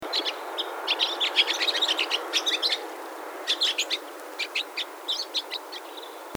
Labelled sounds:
Plain Mountain Finch (Leucosticte nemoricola)
- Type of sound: call
- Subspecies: nemoricola
- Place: Balang Shan Pass, Sichuan, China
- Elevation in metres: 4100
- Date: 2012-06-02 11:15